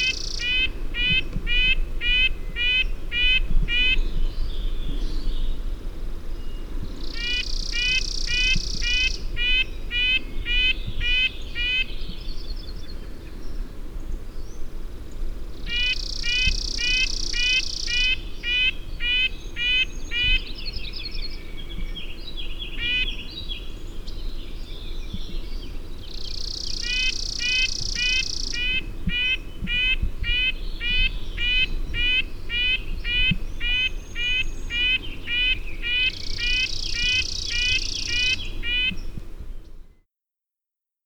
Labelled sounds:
Red-breasted Nuthatch (Sitta canadensis)
- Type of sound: song